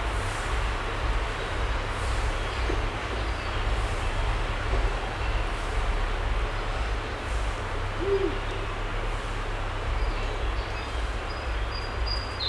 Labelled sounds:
Ural Owl (Strix uralensis)